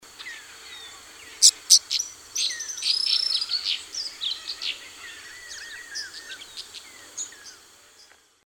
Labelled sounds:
Brown-chested Martin (Progne tapera)
- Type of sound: flight call
- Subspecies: fusca
- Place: Aquidauana, MS. Road to Barra Mansa, Brazil
- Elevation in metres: 174
- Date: 2000-01-11 08:17
- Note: Same place. Single bird in flight